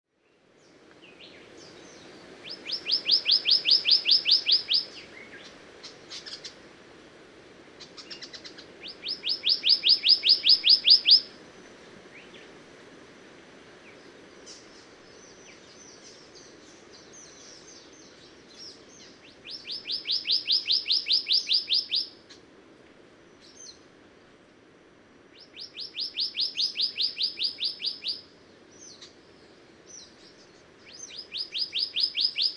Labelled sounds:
Polynesian Triller (Lalage maculosa)
- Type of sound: song
- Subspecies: pumila
- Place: FEA Tower Trail, Colo y Suva, Viti Levu, Fiji
- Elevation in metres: 280
- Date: 2012-06-23 14:27